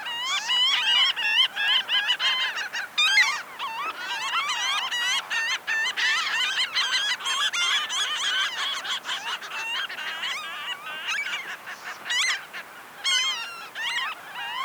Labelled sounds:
Franklin's Gull (Leucophaeus pipixcan)
- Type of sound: call